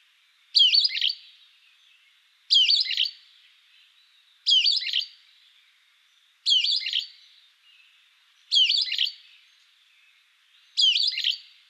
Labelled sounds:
Sulphur-bellied Flycatcher (Myiodynastes luteiventris)
- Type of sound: dawn song